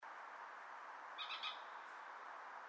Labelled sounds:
Common Moorhen (Gallinula chloropus)
- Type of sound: flight call
- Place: U Joli. Nowacki W. (near Poznań), Poznań, Wielkopolskie, Poland
- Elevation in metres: 80
- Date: 2021-11-02 22:30